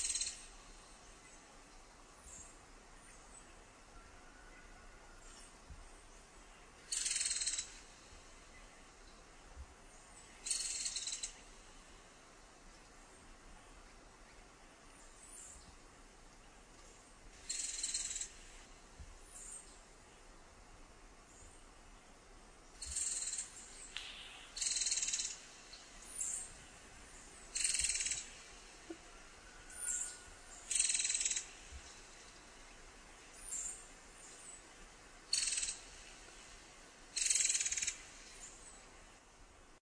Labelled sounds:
Ferruginous Antbird (Drymophila ferruginea)
- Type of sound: call